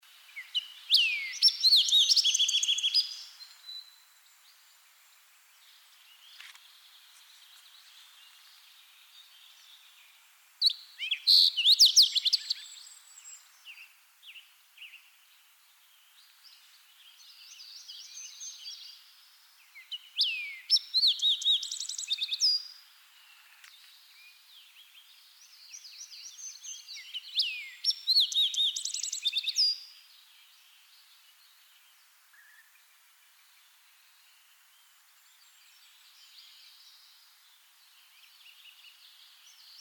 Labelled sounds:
Thick-billed Fox Sparrow (Passerella megarhyncha)
- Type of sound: song
- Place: Henness Ridge, Yosemite National Park, Mariposa, California, United States
- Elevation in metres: 1800
- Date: 1998-06-23 09:45